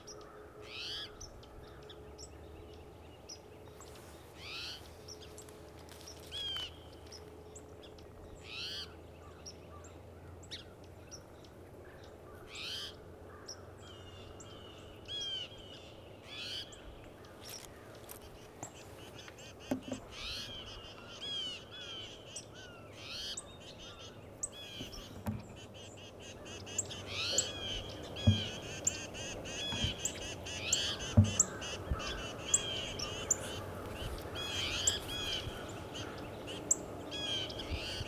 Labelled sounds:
Spotted Towhee (Pipilo maculatus)
- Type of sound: alarm call
- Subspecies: arcticus
- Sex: male
- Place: 1 (near Quitman), Bienville Parish, Louisiana, United States
- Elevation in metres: 70
- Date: 2013-01-19 07:42
- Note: Fol XC 217142 Noise unintentional. Final cut. Vol increased while recording at end